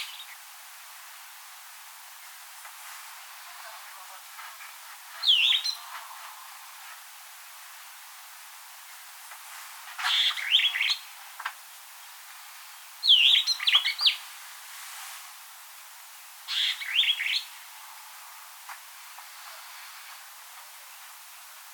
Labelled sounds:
Superb Starling (Lamprotornis superbus)
- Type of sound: song